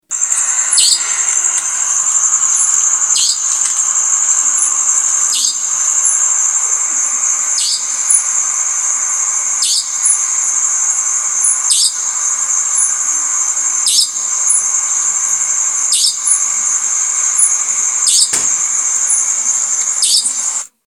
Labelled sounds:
Savanna Nightjar (Caprimulgus affinis)
- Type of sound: song
- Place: Salcete (near Quepem), South Goa, Goa, India
- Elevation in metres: 5
- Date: 2016-02-19 20:30